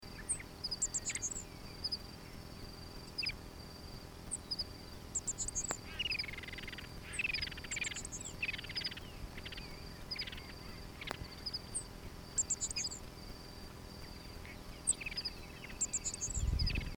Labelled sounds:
Black-masked Finch (Coryphaspiza melanotis)
- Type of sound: song
- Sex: male
- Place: Serra do Navio. Luminárias, Minas Gerais, Brazil
- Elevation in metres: 1200
- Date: 2013-10-21 05:52